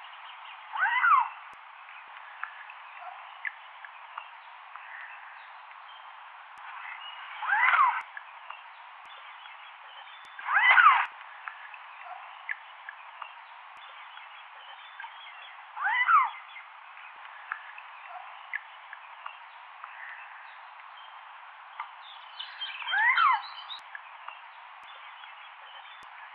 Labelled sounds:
Mute Swan (Cygnus olor)
- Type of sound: call